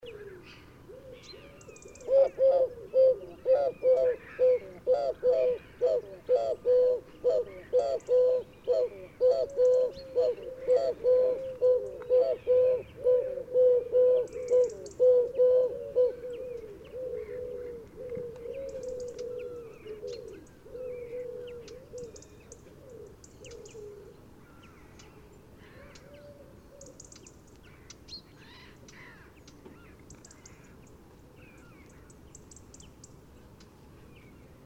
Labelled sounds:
Eurasian Collared Dove (Streptopelia decaocto)
- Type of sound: song
- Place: Estany d'Ivars-Vilasana, El Pla d'Urgell, Catalunya, Spain
- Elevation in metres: 240
- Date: 2019-02-01 12:00